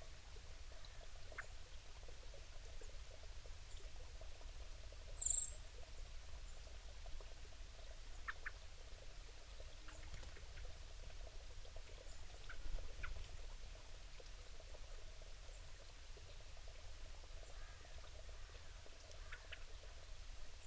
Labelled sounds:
Common Blackbird (Turdus merula)